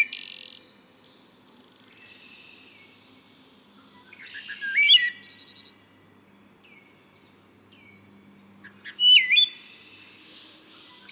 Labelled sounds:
Wood Thrush (Hylocichla mustelina)
- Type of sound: song